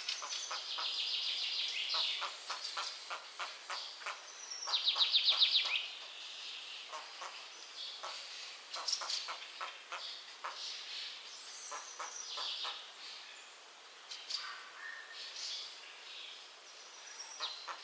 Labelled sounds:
Grey Heron (Ardea cinerea)